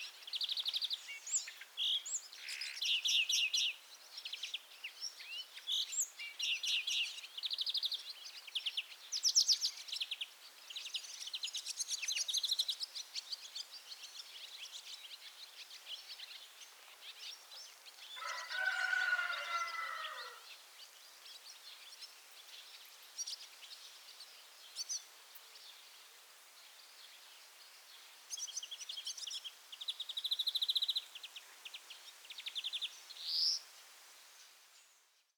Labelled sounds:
European Greenfinch (Chloris chloris)
- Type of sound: song